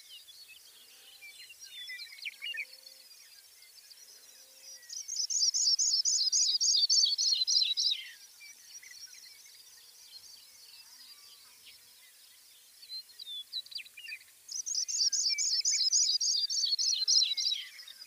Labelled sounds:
Sprague's Pipit (Anthus spragueii)
- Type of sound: flight song